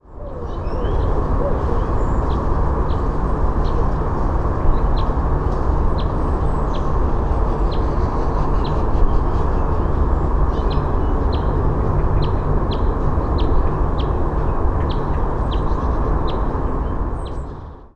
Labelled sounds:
Red Crossbill (Loxia curvirostra)
- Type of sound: flight call
- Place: Norwich, Norfolk, England, United Kingdom
- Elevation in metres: 10
- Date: 2020-11-04 07:00